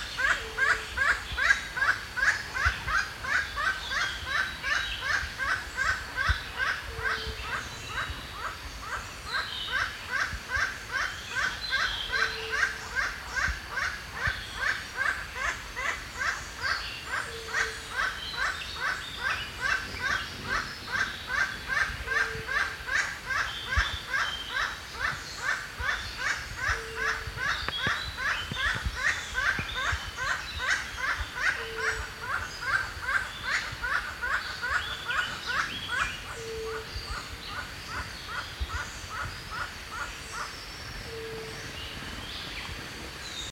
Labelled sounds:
Groove-billed Toucanet (Aulacorhynchus sulcatus)
- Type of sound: song